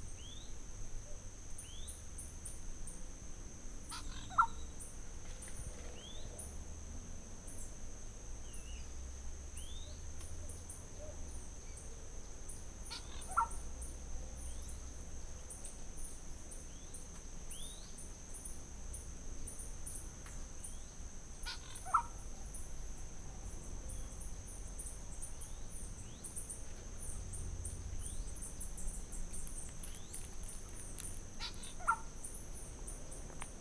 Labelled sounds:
Black-bellied Wren (Pheugopedius fasciatoventris)
- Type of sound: song